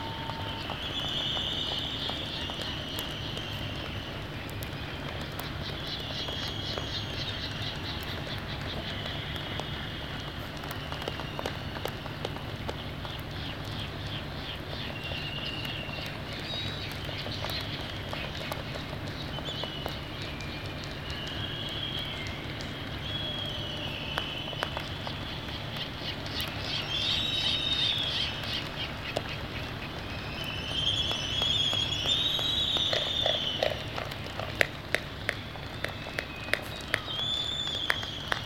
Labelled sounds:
Laysan Albatross (Phoebastria immutabilis)